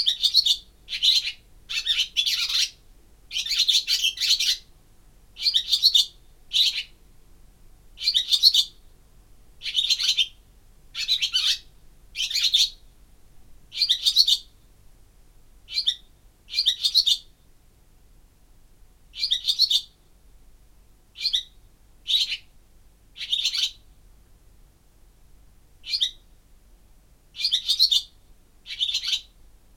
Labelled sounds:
Barn Swallow (Hirundo rustica)
- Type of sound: call